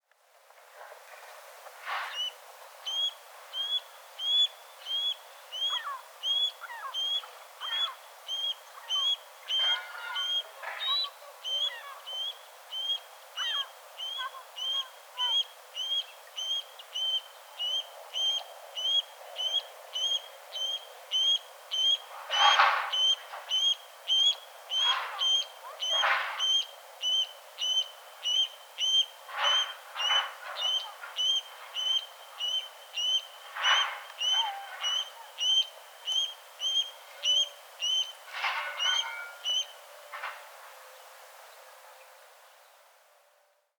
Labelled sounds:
Western Osprey (Pandion haliaetus)
- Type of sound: flight call
- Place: Salinas da Ribeira do Almargem, Tavira, Faro, Portugal
- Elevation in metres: 0
- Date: 2021-01-03 11:31
- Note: Recorder: Zoom H1n Windscreen: Zoom WSU-1 Editing: Audacity (High-pass filter 500Hz/48dB, sound normalized to -3dB)